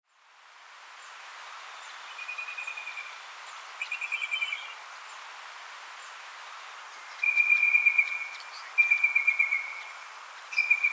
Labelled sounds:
Western Tinkerbird (Pogoniulus coryphaea)
- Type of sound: song
- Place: Mgahinga National Park, Kisoro, Uganda
- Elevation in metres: 2400
- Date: 2015-02-24 07:56
- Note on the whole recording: Two individuals calling, main vocalization from an individual singing from the top of a small tree at forest edge. Habitat: secondary growth forest, primary montane forest